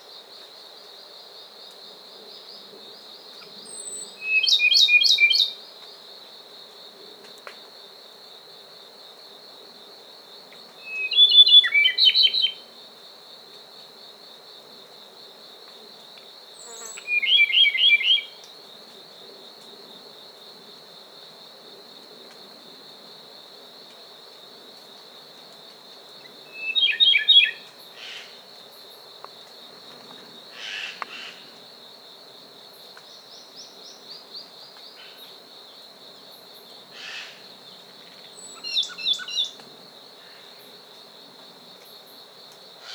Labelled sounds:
Ryukyu Robin (Larvivora komadori)
- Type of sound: song